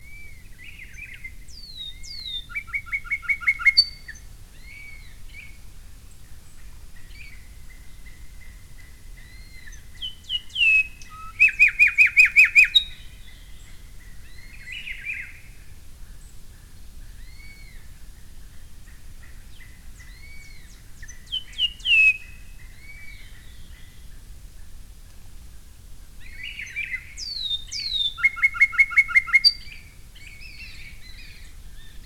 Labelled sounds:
Banded Wren (Thryophilus pleurostictus)